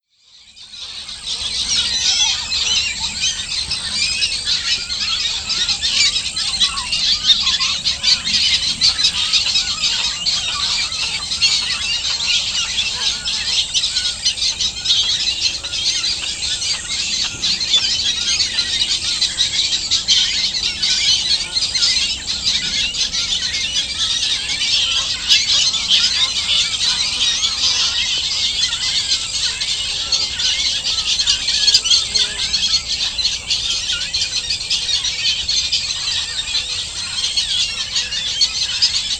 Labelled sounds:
Pygmy Cormorant (Microcarbo pygmaeus)
- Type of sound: begging call
- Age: nestling
- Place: Roggiano Gravina, Province of Cosenza, Calabria, Italy
- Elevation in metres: 140
- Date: 2022-08-12 13:00
- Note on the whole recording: Calls issued in a colony of Great Cormorants, Cattle Egrets and Little Egrets